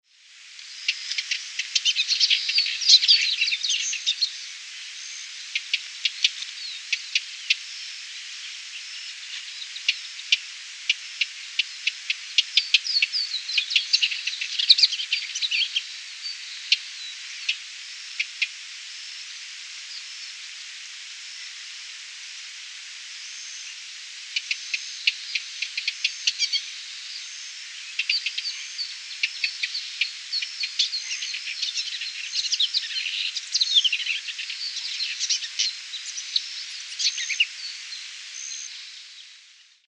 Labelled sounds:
House Wren (Troglodytes aedon)
- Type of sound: call
- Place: Argentina Parque Luro, La Pampa, Argentina